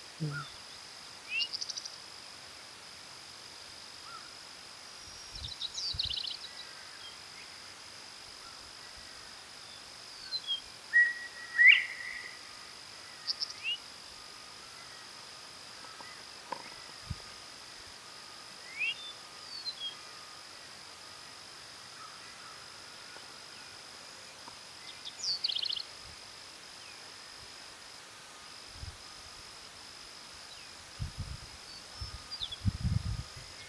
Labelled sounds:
Northern Bobwhite (Colinus virginianus)
- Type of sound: song